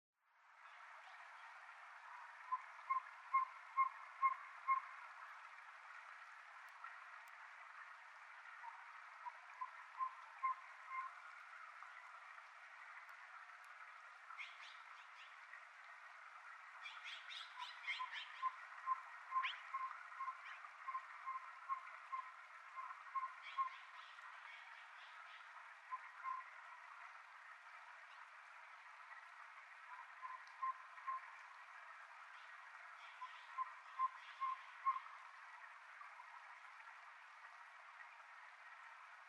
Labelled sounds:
Mountain Pygmy Owl (Glaucidium gnoma)
- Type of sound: song
- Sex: male
- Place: Huachuca Canyon, Ft Huachuca, Arizona, United States
- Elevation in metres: 1700
- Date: 2013-04-25 09:53
- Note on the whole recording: sang from trees that neighbored nest hole with female, natural intervals